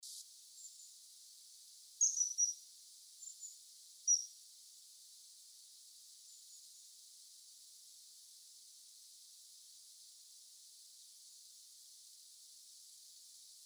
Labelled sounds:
Common Kingfisher (Alcedo atthis)
- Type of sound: flight call
- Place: Siebentischwald, Augsburg, Bavarian Swabia, Bavaria, Germany
- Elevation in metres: 500
- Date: 2015-10-31 12:30
- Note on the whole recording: in mixed forest -- at a little creek > sound was trapped -- {between 0,54 - 01:58 min. is a longer pause}